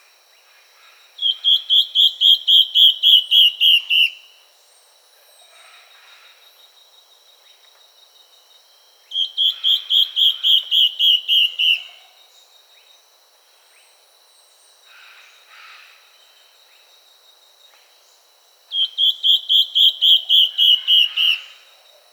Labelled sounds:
Black-faced Antbird (Myrmoborus myotherinus)
- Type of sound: song
- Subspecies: elegans
- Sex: male
- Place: Napo: V.Sumaco: "Wild Sumaco Lodge" (500 m N), Ecuador
- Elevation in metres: 1500
- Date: 2017-10-18 07:00